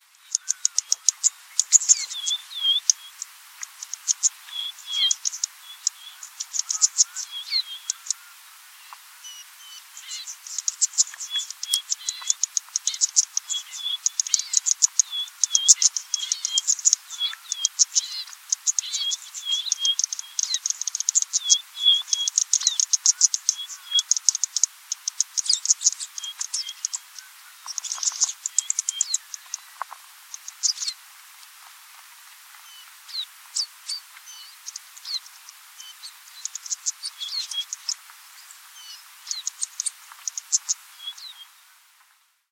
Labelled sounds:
Wing-snapping Cisticola (Cisticola ayresii)
- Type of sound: call, song
- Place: Tharfield (near Port Alfred), Eastern Cape, South Africa
- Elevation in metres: 20
- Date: 2017-01-21 07:16
- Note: At least two birds flying low over grassland, chasing each other with much wing snapping, clicking and calling. One bird then landed on a fence post